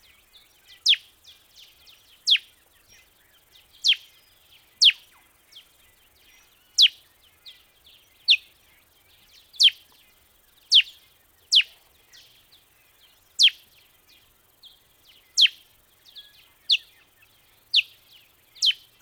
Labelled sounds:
New Holland Honeyeater (Phylidonyris novaehollandiae)
- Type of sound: song